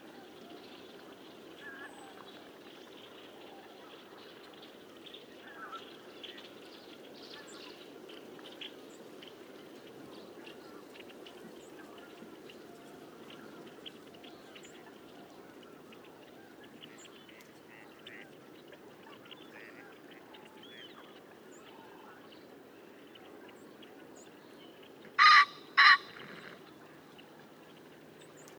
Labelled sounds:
Common Pheasant (Phasianus colchicus)
- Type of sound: song